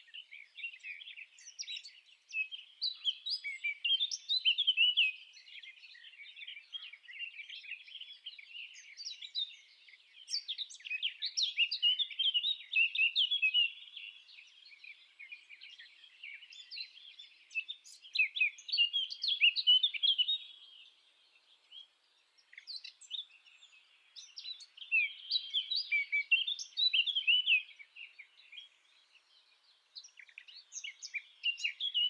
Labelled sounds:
Eurasian Blackcap (Sylvia atricapilla)
- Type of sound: song